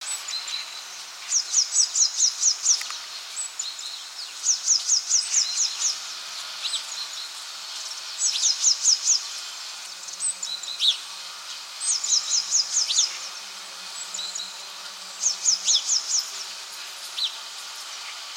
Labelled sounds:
Eurasian Blue Tit (Cyanistes caeruleus)
- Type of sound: song
- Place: Szczecin, Western Pomerania, Poland
- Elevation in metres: 60
- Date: 2019-03-22 12:00